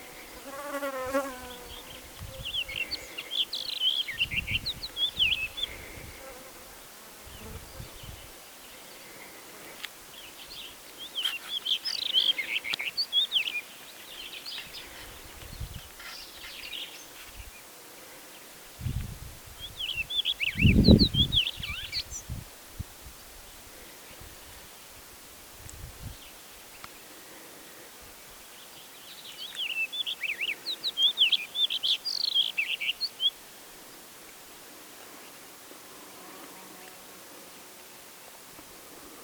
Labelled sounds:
Common Rock Thrush (Monticola saxatilis)
- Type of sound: song